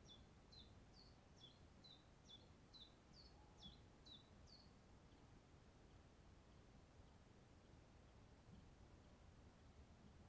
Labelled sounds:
Common Chiffchaff (Phylloscopus collybita)